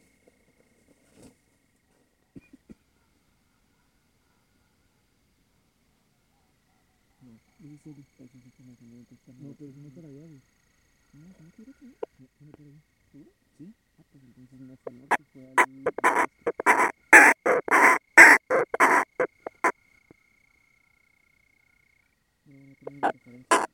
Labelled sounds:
Townsend's Shearwater (Puffinus auricularis)
- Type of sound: call